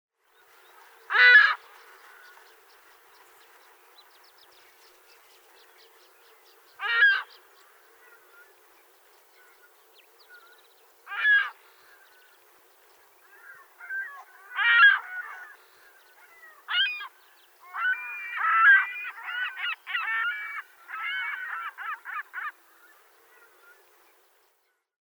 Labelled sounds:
California Gull (Larus californicus)
- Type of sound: call
- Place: Mono Lake, south end, California, United States
- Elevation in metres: 2000
- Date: 2013-05-15 11:12